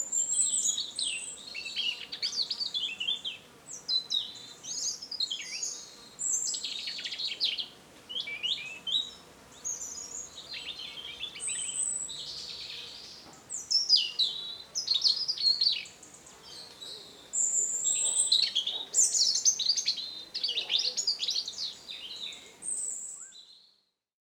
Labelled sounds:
European Robin (Erithacus rubecula)
- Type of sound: song